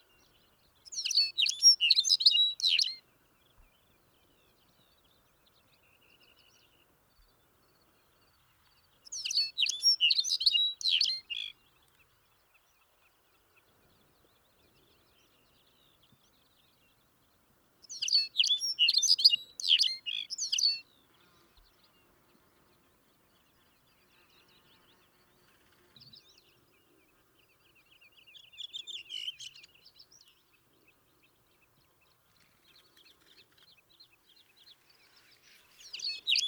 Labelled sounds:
Lapland Longspur (Calcarius lapponicus)
- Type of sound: song